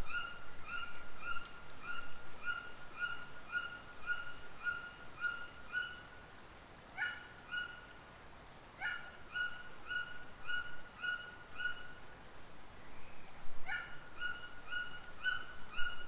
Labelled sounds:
White-throated Toucan (Ramphastos tucanus)
- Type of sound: song